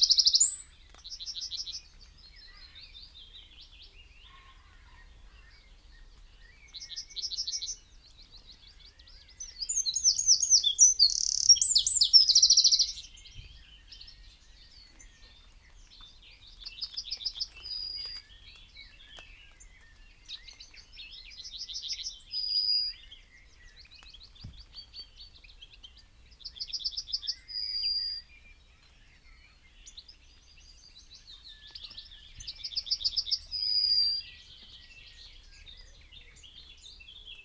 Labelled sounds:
Yellowhammer (Emberiza citrinella)
- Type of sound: song